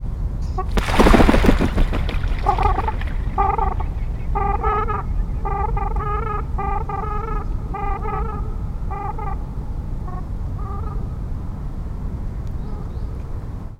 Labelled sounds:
Ruddy Shelduck (Tadorna ferruginea)
- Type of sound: call
- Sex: female, male
- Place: Gießen (near Hungen), Gießen, Hessen, Germany
- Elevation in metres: 140
- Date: 2019-11-16 11:00
- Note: 2 male, 1 female